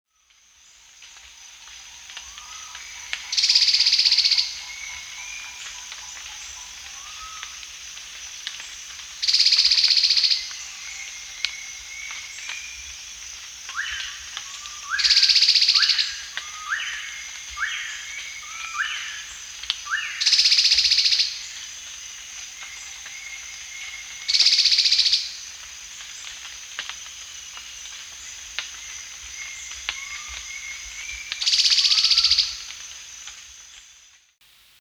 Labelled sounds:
Slate-colored Antbird (Myrmelastes schistaceus)
- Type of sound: song
- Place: Sabalillo, Loreto, Peru
- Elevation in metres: 100